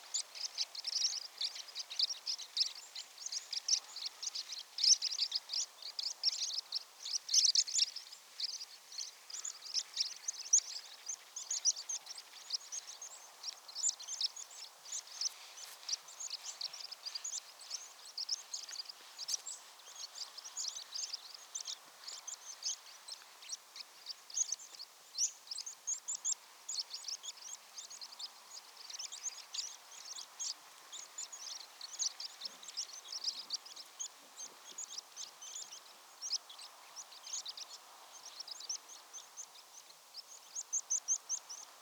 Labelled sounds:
Meadow Pipit (Anthus pratensis)
- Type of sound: call, flight call
- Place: Mas Chauvet / ISTRES, France
- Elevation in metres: 30
- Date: 2021-11-21 10:00